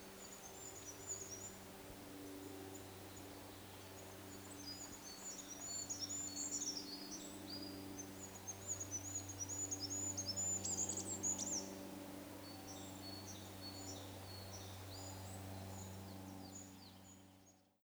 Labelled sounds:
Goldcrest (Regulus regulus)
- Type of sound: song